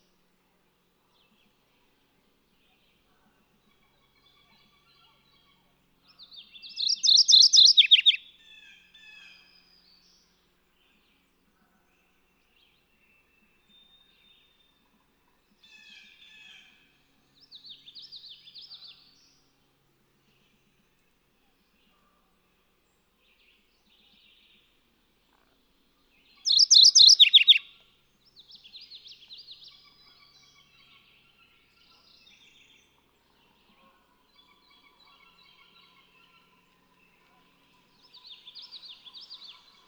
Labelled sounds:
Mourning Warbler (Geothlypis philadelphia)
- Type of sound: song